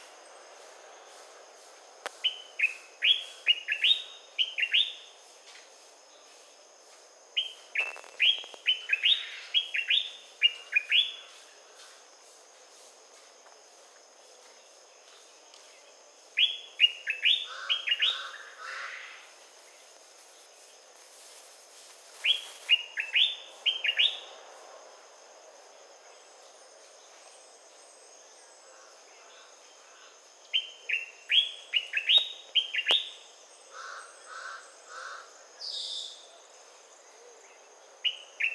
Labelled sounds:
Common Bulbul (Pycnonotus barbatus)
- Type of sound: song